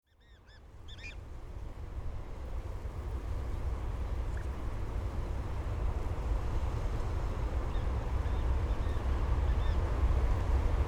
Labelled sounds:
Black Francolin (Francolinus francolinus)
- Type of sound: song
- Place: Göksü delta, Turkey
- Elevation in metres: 0
- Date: 2007-05-21 05:30